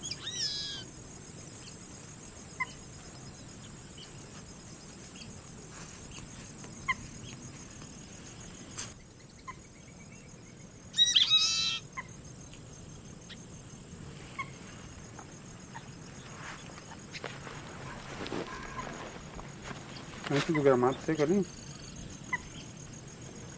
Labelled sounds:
Yellow-winged Blackbird (Agelasticus thilius)